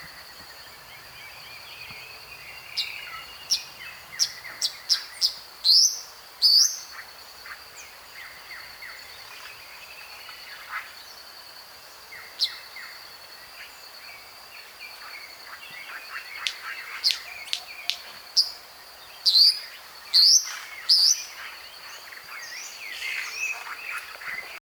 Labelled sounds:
Yellow-olive Flatbill (Tolmomyias sulphurescens)
- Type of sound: song